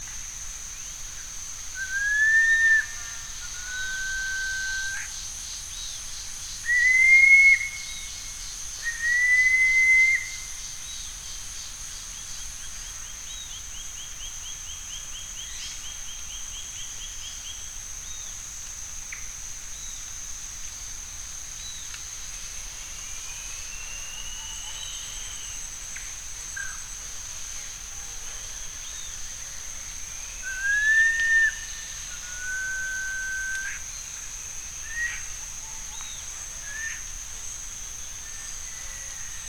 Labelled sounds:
Eastern Striolated Puffbird (Nystalus striolatus)
- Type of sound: duet
- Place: Carajás, Salobo area, Pará, Brazil
- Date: 2005-01-14 13:00
- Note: ID certainty 100%. (Archiv. tape 354 side A track 28 seq. A)